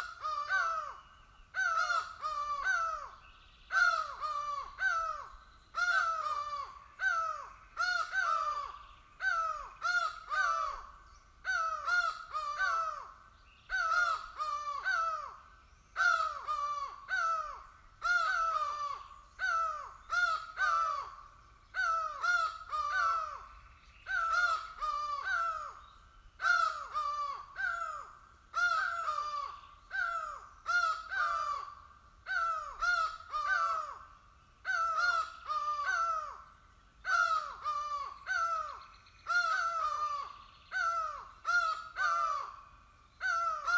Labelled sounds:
Laughing Falcon (Herpetotheres cachinnans)
- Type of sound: duet